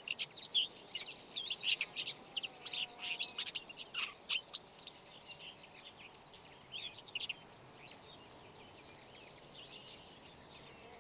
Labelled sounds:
Red-backed Shrike (Lanius collurio)